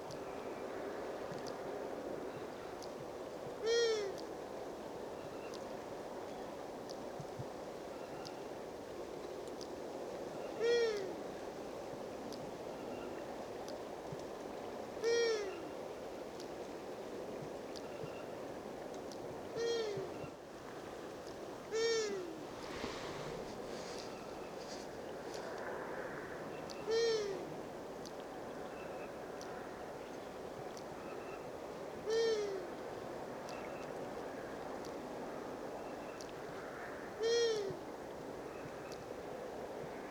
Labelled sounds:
Long-eared Owl (Asio otus)
- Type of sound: song